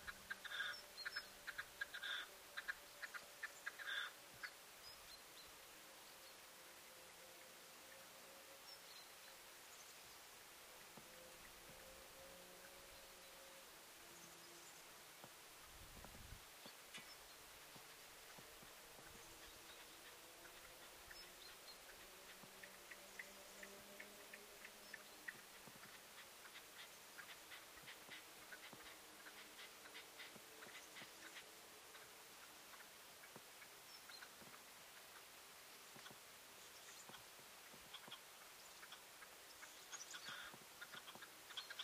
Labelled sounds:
Red-legged Partridge (Alectoris rufa)
- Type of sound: song